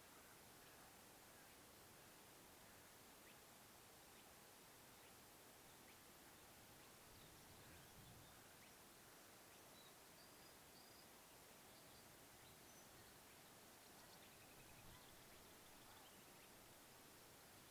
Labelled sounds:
Spotted Crake (Porzana porzana)
- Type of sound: song